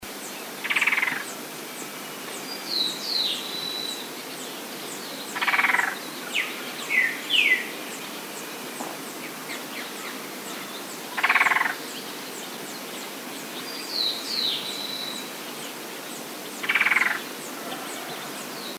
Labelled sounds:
Slaty Spinetail (Synallaxis brachyura)
- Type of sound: song
- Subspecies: brachyura
- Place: Veredas Cayapal/Buenavista/Anatoli (Puerto Lleras-Cachipay), La Mesa, Cundinamarca, Colombia
- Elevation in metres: 1650
- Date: 2000-05-31